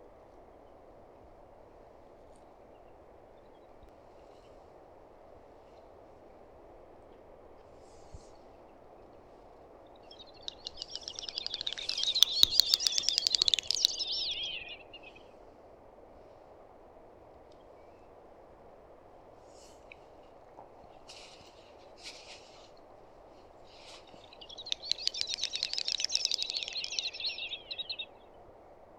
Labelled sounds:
Great Snipe (Gallinago media)
- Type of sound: song